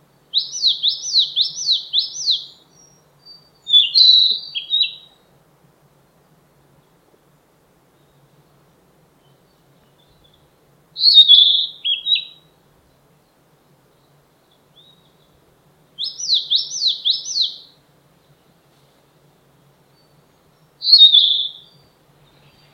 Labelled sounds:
Narcissus Flycatcher (Ficedula narcissina)
- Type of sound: song